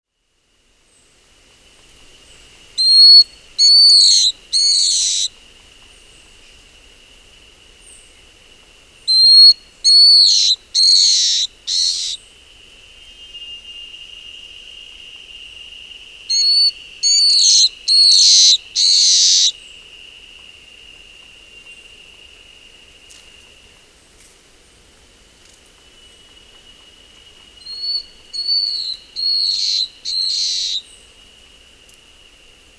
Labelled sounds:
Scaled Antbird (Drymophila squamata)
- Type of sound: song
- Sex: male
- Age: adult
- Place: Tijuca National Park, Rio de Janeiro, RJ, Brazil
- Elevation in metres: 500
- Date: 2020-09-04 10:34
- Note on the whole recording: Cantos emitidos enquanto a ave forrageava